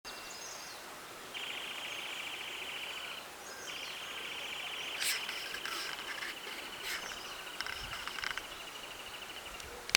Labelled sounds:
Black-tailed Crake (Zapornia bicolor)
- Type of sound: call
- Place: Yuksom, Sikkim, India
- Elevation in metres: 1700
- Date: 2020-03-18 10:32